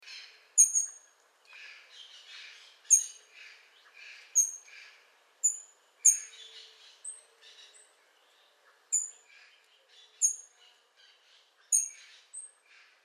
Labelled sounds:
Cinnamon-bellied Saltator (Saltator grandis)
- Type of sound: call
- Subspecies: vigorsii
- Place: Tecuitata (pueblo), Nayarit, Mexico
- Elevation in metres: 400
- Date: 2019-04-28 11:00
- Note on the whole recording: two birds in a tree